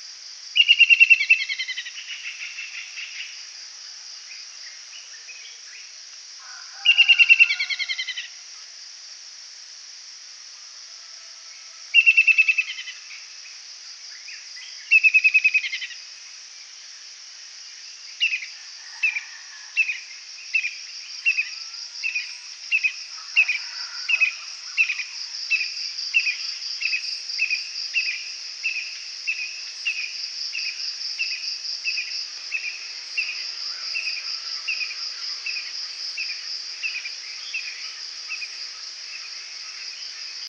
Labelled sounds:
White-throated Kingfisher (Halcyon smyrnensis)